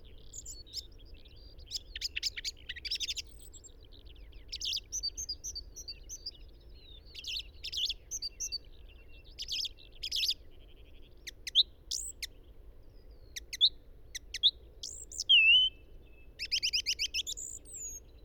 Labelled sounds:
Song Thrush (Turdus philomelos)
- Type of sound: song